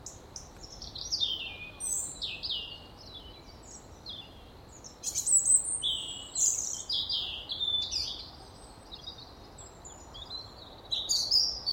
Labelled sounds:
European Robin (Erithacus rubecula)
- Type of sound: song
- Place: Poitiers, Vienne, Nouvelle-Aquitaine, France
- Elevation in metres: 80
- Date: 2018-05-16 22:00
- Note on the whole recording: River bank, at nightfall (follows XC437712)